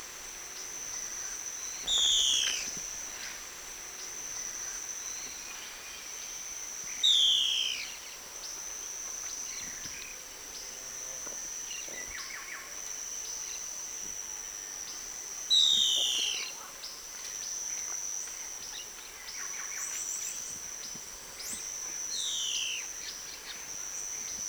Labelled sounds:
Black-spotted Bare-eye (Phlegopsis nigromaculata)
- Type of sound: call
- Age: adult
- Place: Soberania, Filadelfia, Manuripi, Departamento de Pando, Bolivia
- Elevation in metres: 300
- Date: 2022-09-20 06:45